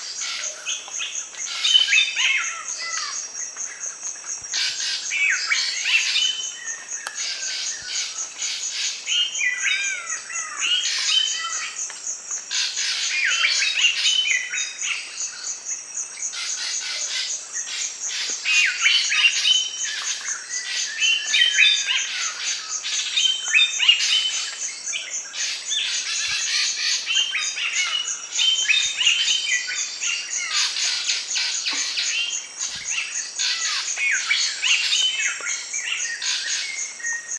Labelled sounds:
Fanti Drongo (Dicrurus atactus)
- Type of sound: song